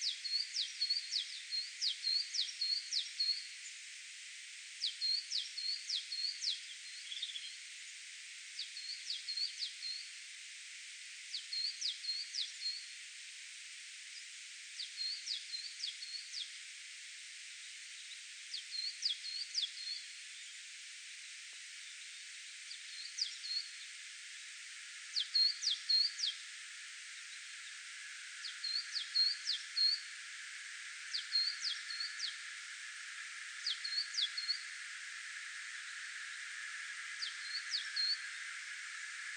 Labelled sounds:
Coal Tit (Periparus ater)
- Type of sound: song